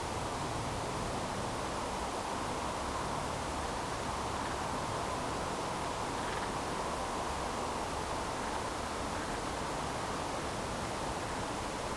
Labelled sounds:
Northern Pintail (Anas acuta)
- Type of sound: nocturnal flight call
- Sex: female
- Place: Mouroux, Seine-et-Marne, Île-de-France, France
- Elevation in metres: 140
- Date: 2024-03-18 23:30